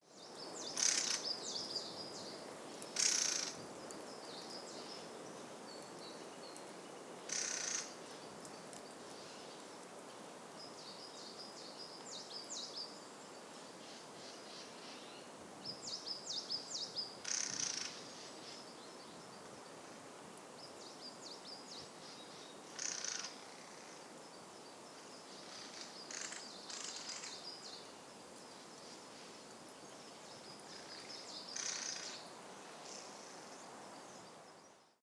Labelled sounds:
Mistle Thrush (Turdus viscivorus)
- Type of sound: call
- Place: Pozantı, Adana, Turkey
- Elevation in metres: 1700
- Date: 2020-12-17 10:00